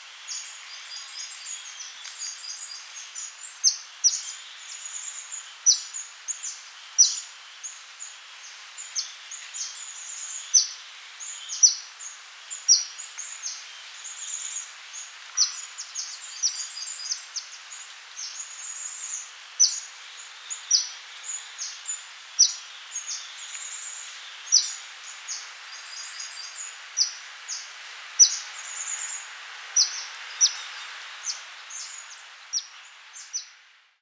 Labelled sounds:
Yellow-bellied Fantail (Chelidorhynx hypoxanthus)